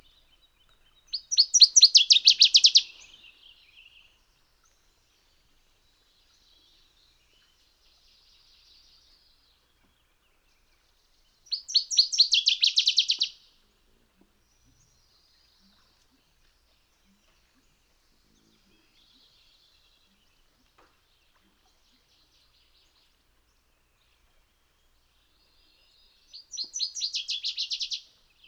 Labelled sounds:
Northern Waterthrush (Parkesia noveboracensis)
- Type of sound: song
- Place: John Prince Research Forest, Canada
- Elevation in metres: 750
- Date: 2022-05-24 06:00